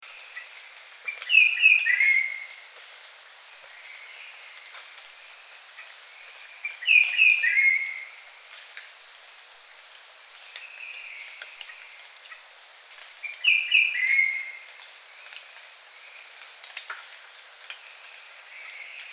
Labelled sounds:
Philippine Bulbul (Hypsipetes philippinus)
- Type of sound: song
- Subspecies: saturatior
- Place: Rajah Sikatuna NP, Bohol, Philippines
- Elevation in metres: 380
- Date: 2001-02-06 08:36
- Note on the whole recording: Bird not seen, any attempt to compare against species seen/heard that day, or generally found in the park have failed to turn up a serious candidate. Yet, this does not sound totally unfamiliar. Desmond Allen kindly helped out in suggesting correct ID. Ssp inferred from location only, and fide Kennedy et al